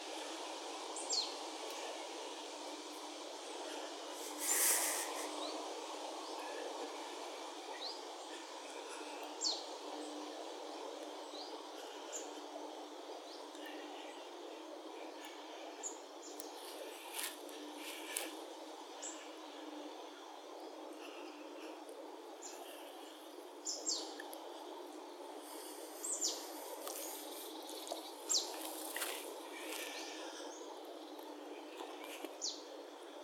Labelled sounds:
Marsh Tit (Poecile palustris)
- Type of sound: call
- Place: Bobingen / Schwettinger -in Bayern, Germany
- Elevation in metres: 516
- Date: 2018-09-26